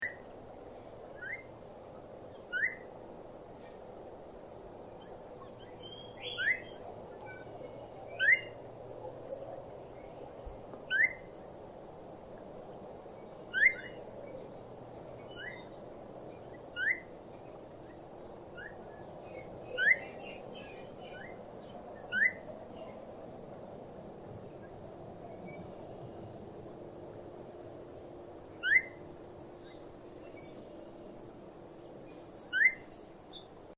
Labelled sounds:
Phainopepla (Phainopepla nitens)
- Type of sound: call
- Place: New Mexico, Percha Dam State Park W. of I-25, Sierra County, New Mexico, United States
- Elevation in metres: 1300
- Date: 2016-11-26 07:51
- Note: Two birds were calling. In mixed riparian grove about 60 ft. from the Rio Grande. Chilly gray morning with no wind. Amplified